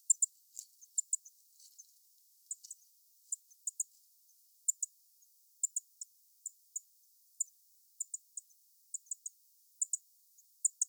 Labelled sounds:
Yellow-bridled Finch (Melanodera xanthogramma)